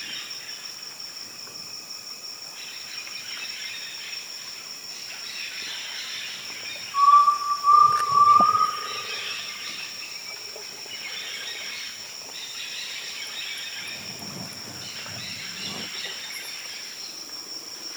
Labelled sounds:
Undulated Tinamou (Crypturellus undulatus)
- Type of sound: song